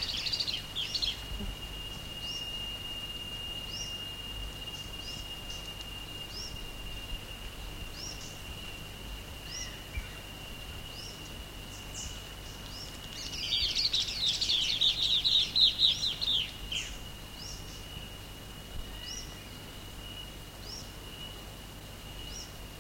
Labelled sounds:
Three-striped Flycatcher (Conopias trivirgatus)